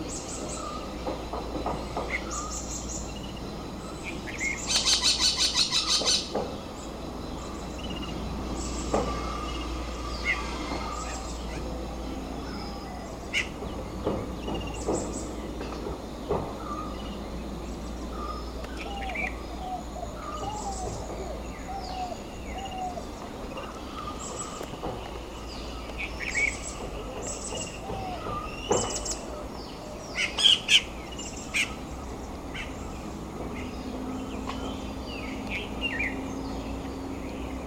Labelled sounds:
Sri Lanka Hanging Parrot (Loriculus beryllinus)
- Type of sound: call